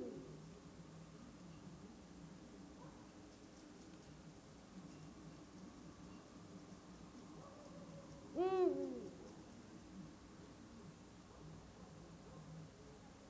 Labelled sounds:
Eurasian Eagle-Owl (Bubo bubo)
- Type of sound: song